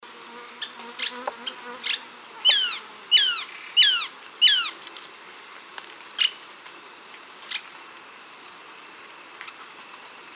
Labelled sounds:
Ochre-bellied Flycatcher (Mionectes oleagineus)
- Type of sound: call, song
- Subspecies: oleagineus
- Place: Reserva Extrativista Alto Juruá. Lago Ceará, Brazil
- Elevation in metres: 225
- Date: 1999-09-23 11:00
- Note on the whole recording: Transitional forest